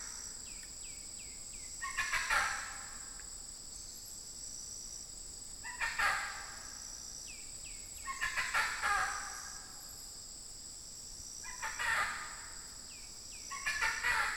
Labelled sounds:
Red-throated Caracara (Ibycter americanus)
- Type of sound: call